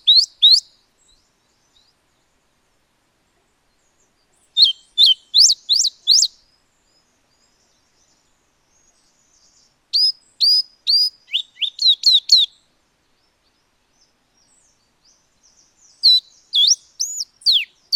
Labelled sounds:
White-rimmed Brushfinch (Atlapetes leucopis)
- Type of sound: song